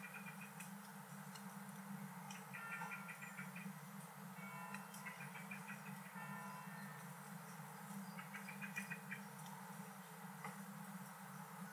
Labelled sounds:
Common Blackbird (Turdus merula)
- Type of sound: call